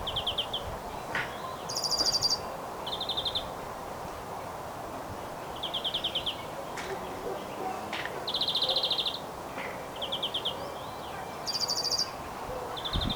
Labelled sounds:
European Greenfinch (Chloris chloris)
- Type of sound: song